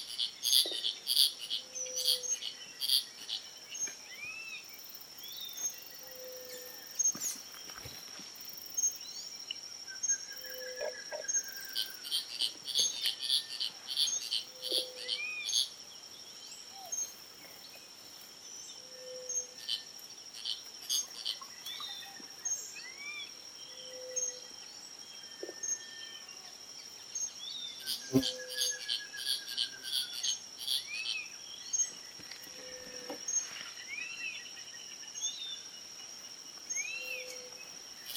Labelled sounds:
Masked Tityra (Tityra semifasciata)
- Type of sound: song